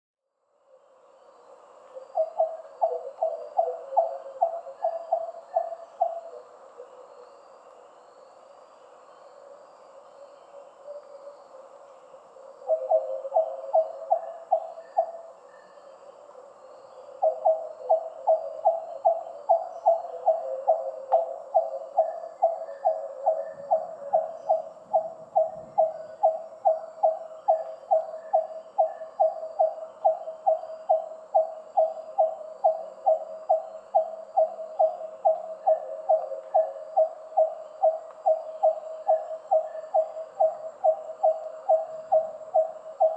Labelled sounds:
Red-throated Barbet (Psilopogon mystacophanos)